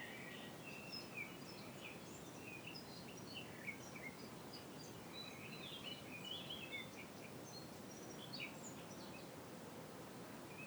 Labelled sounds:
Eurasian Blackcap (Sylvia atricapilla)